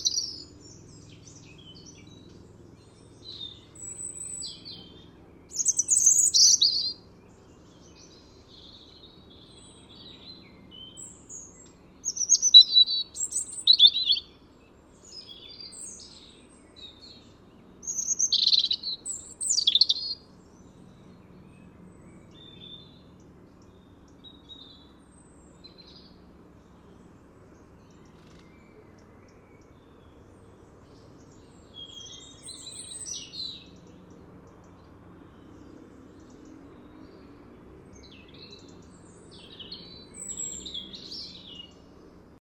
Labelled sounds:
European Robin (Erithacus rubecula)
- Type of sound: song